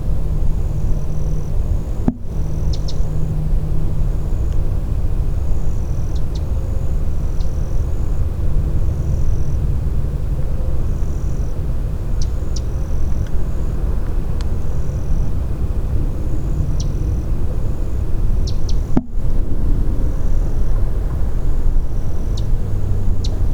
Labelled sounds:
Sedge Wren (Cistothorus stellaris)
- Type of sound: call